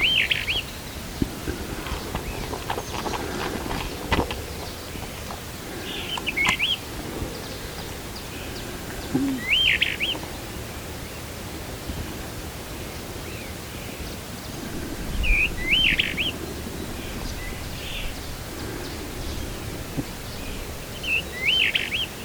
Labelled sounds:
Highland Elaenia (Elaenia obscura)
- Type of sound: dawn song